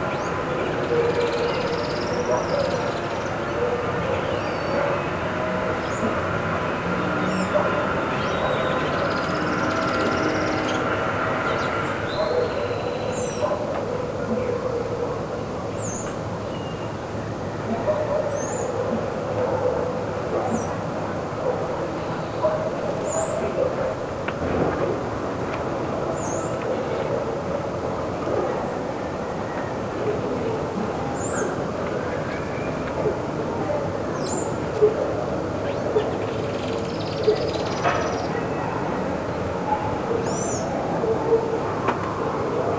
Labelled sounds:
Yellow-winged Tanager (Thraupis abbas)
- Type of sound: song